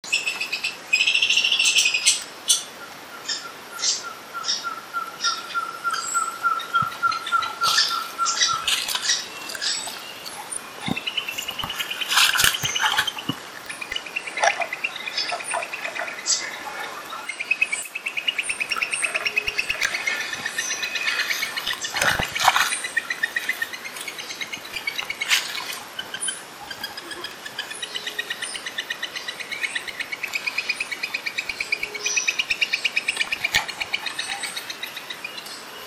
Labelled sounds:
Buff-fronted Foliage-gleaner (Dendroma rufa)
- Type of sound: song
- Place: Trilha dos Tucanos, Tapirai, São Paulo, Brazil
- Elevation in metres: 750
- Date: 2018-09-08 9:20